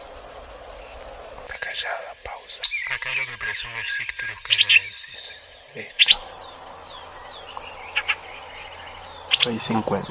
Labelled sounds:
Variable Oriole (Icterus pyrrhopterus)
- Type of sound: alarm call, call
- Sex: female, male
- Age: adult
- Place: San Pedro, Misiones, Argentina
- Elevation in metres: 600
- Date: 1984-10-17 07:00
- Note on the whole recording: Calls of two orioles, probably nesting, judging by date and behavior. Forest edge near a road